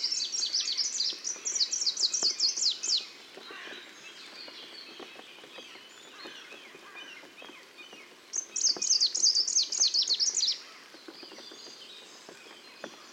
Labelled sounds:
Greenish Warbler (Phylloscopus trochiloides)
- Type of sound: song